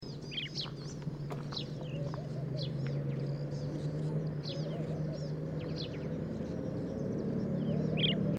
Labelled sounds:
White-throated Bee-eater (Merops albicollis)
- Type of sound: call
- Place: Marabah, Ragal Almaa, Aseer Province, Saudi Arabia
- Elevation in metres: 340
- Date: 2022-08-19 07:00